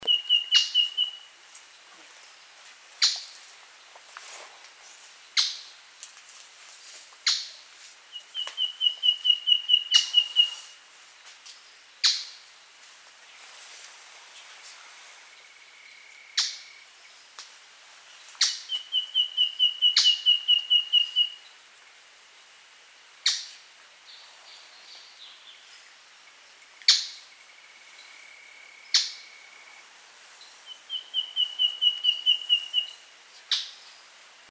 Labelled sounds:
Peruvian Treehunter (Thripadectes scrutator)
- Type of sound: call
- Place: ECOAN Lodge, Abra Patricia, San Martin, Peru
- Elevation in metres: 2200
- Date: 2013-07-01 18:00
- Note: Response to playback from a bird about 2-3m up in dense understory that then climbed up to 4-5m and then flew over my tour group in mid-story of temperate forest. It did sing twice while I was not recording, but mostly gave these single-note calls